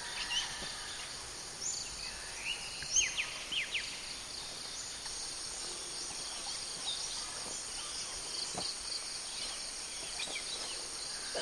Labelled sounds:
Blue-headed Racket-tail (Prioniturus platenae)
- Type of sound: call